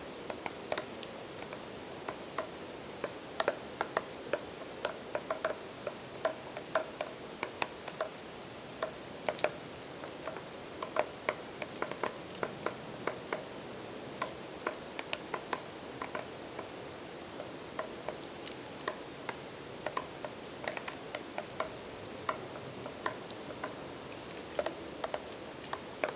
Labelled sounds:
Eurasian Three-toed Woodpecker (Picoides tridactylus)
- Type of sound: wood knocking